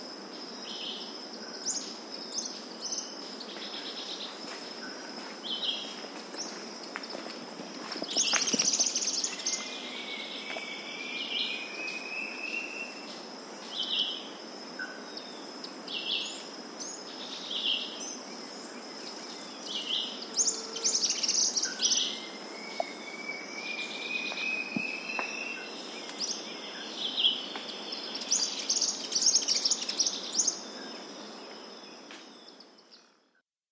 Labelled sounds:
Sao Paulo Tyrannulet (Phylloscartes paulista)
- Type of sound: call, song
- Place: 6km north of Perequê, RJ, Brazil
- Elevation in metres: 20
- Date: 2015-12-10 10:00
- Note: Foraging mid-levels at forest border of degraded humid lowland forest